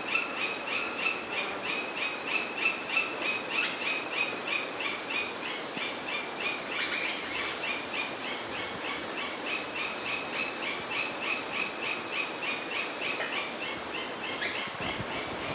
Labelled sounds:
Plain-winged Woodcreeper (Dendrocincla turdina)
- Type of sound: song